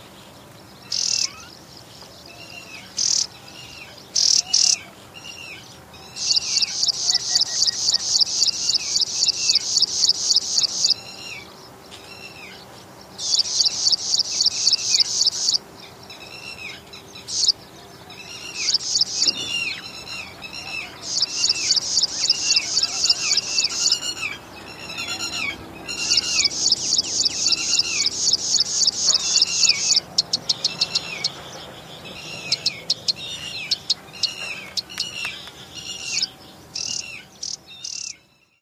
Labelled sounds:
Delicate Prinia (Prinia lepida)
- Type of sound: song